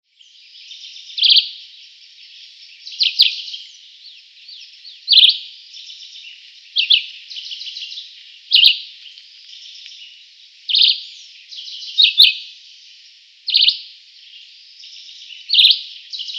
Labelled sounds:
Chivi Vireo (Vireo chivi)
- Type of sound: song
- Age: adult
- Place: Jujuy, Doctor Manuel Belgrano, Jujuy, Argentina
- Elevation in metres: 1600
- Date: 2021-01-15 16:30
- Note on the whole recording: Zoom H-2